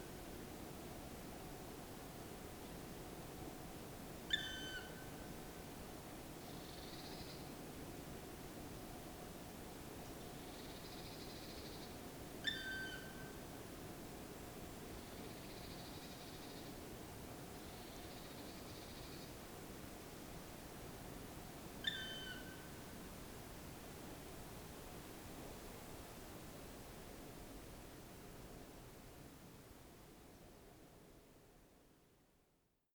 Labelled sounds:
Black Woodpecker (Dryocopus martius)
- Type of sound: call